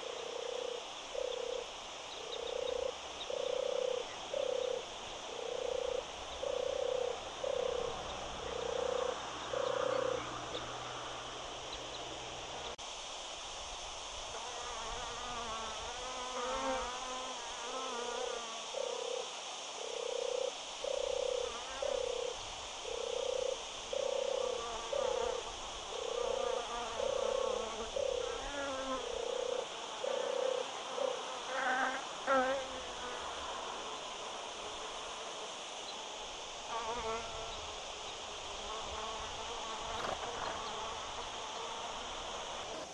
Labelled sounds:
European Turtle Dove (Streptopelia turtur)
- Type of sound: song